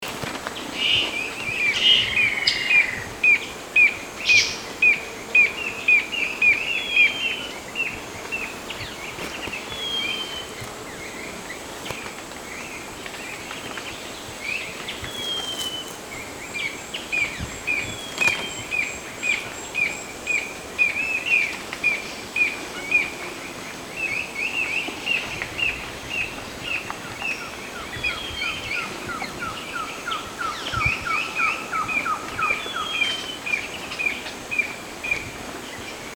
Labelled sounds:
Yellow-throated Antwren (Myrmotherula ambigua)
- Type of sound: song
- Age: adult
- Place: Tabajos tracks, Sao Gabriel da Cachoeira, Amazonas, Brazil
- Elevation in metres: 90
- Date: 2019-11-03 07:00